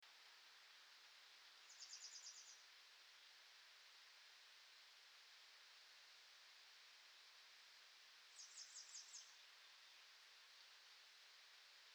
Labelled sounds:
Grey Wagtail (Motacilla cinerea)
- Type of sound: song
- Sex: male
- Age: adult
- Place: Hangzhou, Zhejiang, China
- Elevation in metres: 650
- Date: 2023-05-02 07:00